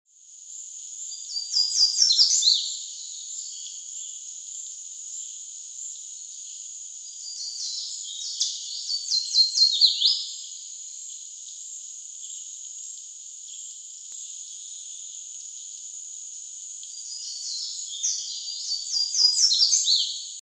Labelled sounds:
Mangrove Warbler (Setophaga petechia)
- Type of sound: song
- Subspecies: erithachorides
- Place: Galeta mangroves, Colon province, Panama
- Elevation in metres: 0